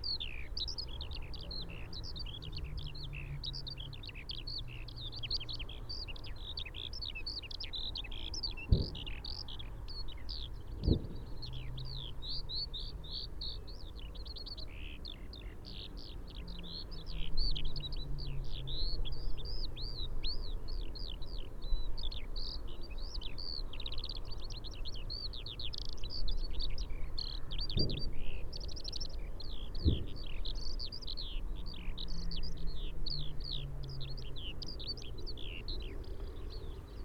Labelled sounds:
Eurasian Skylark (Alauda arvensis)
- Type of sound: song